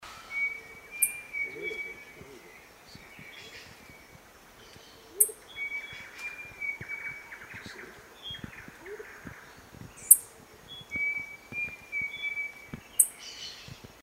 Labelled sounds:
Saffron-billed Sparrow (Arremon flavirostris)
- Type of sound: call
- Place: Chapada dos Guimaraes, MT, Brazil
- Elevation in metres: 650
- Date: 2008-10-03 12:15
- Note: I am unsure which subspecies occurs in this area